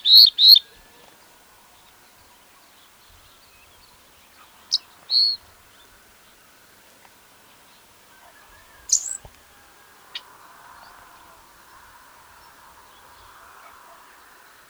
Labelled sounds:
Bluethroat (Luscinia svecica)
- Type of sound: song